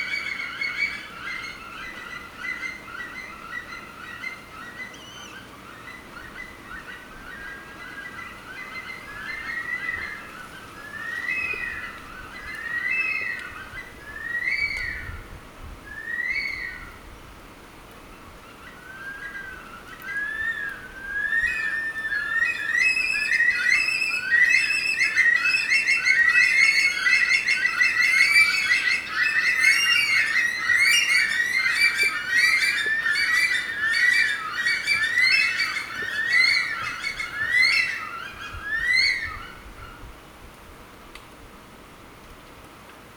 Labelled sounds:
Bush Stone-curlew (Burhinus grallarius)